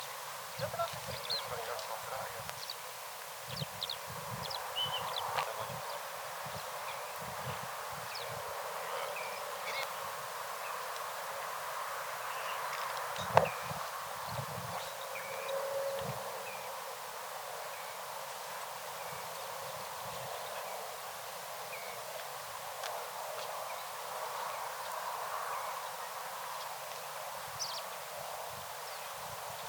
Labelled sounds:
Eurasian Dotterel (Charadrius morinellus)
- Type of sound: flight call
- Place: Kortrijk, West Flanders, Flanders, Belgium
- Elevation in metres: 50
- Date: 2014-10-18 08:58